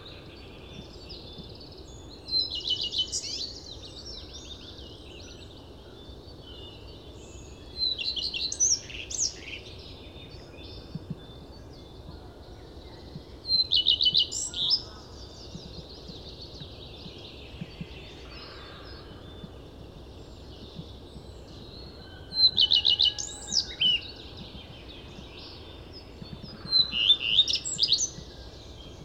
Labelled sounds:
Common Redstart (Phoenicurus phoenicurus)
- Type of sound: song